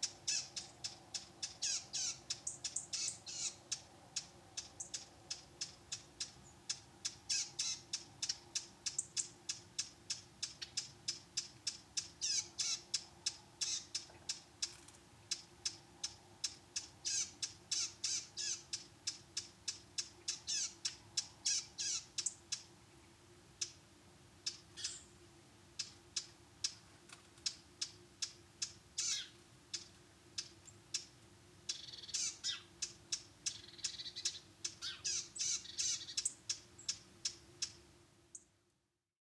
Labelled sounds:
Eurasian Blackcap (Sylvia atricapilla)
- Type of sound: alarm call